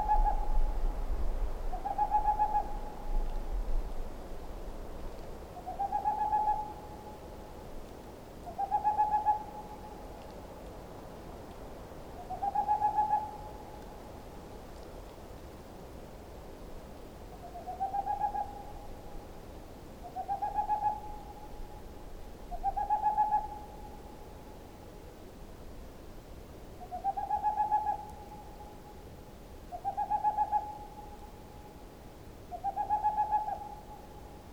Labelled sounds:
Boreal Owl (Aegolius funereus)
- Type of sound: song